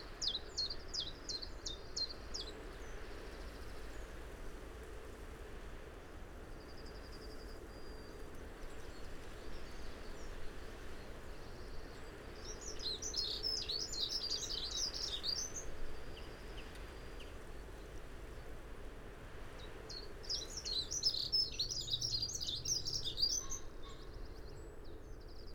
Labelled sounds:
Common Chiffchaff (Phylloscopus collybita)
- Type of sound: song